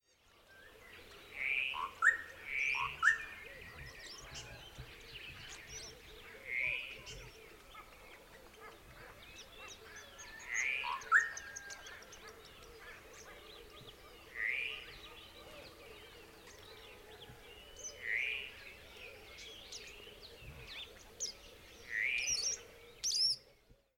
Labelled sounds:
Slate-colored Boubou (Laniarius funebris)
- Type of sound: call
- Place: Simbo Beach Resort, Lake Langano, Oromia, Ethiopia
- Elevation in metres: 1600
- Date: 2019-04-02 06:30